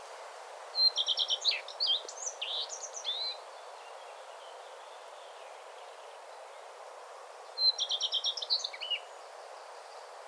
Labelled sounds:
Common Redstart (Phoenicurus phoenicurus)
- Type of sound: song
- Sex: male
- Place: Vloethemveld, Snellegem, Belgium
- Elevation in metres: 10
- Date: 2014-05-07 07:46
- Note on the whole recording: Highpass filter 500Hz -48db